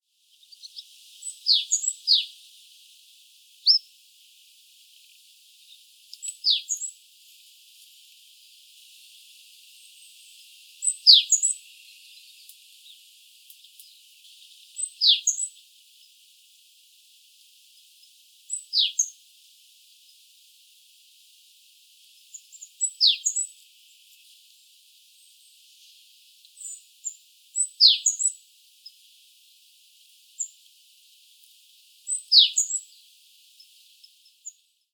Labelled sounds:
Eurasian Blue Tit (Cyanistes caeruleus)
- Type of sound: call
- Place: Heide-Ruesdorf, Dithmarschen, Schleswig-Holstein, Germany
- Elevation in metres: 7
- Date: 2011-09-04
- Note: In my house garden